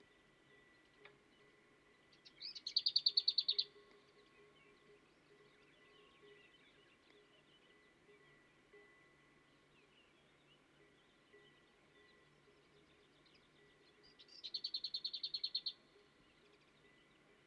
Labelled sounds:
Lesser Whitethroat (Curruca curruca)